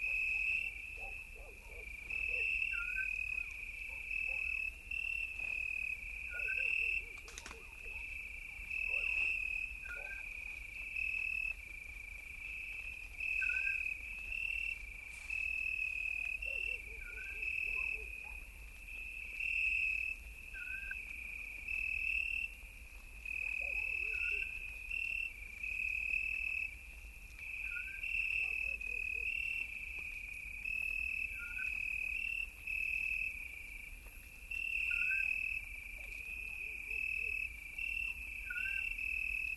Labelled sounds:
Eurasian Scops Owl (Otus scops)
- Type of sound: song